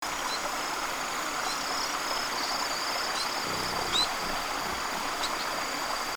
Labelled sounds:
White-rumped Munia (Lonchura striata)
- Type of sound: flight call
- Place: Huang Sha, (near He Cun, Wuyuan) Jiangxi, China
- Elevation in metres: 190
- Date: 2010-10-04 12:00